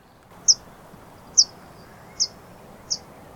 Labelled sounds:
Corn Bunting (Emberiza calandra)
- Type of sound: begging call
- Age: juvenile
- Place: Wauwilermoos, Switzerland
- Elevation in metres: 500
- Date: 2022-06-28 07:30
- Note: Juvenile sitting in hedge begging, being fed by female